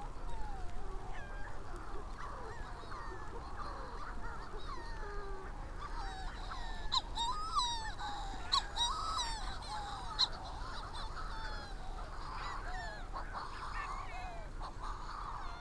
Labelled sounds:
Manx Shearwater (Puffinus puffinus)
- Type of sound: call